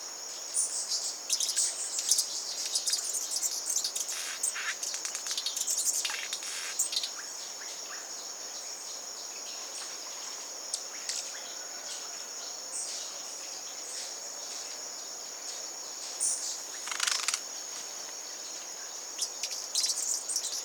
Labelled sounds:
Sparkling Violetear (Colibri coruscans)
- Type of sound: song
- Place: WildSumaco Lodge, Hatun Sumaku, Cantón Archidona, Provincia de Napo, Ecuador
- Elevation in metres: 1700
- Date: 2019-11-06 00:00